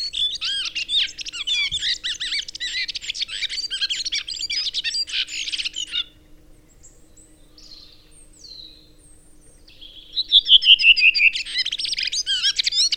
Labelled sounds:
Redwing (Turdus iliacus)
- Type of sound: song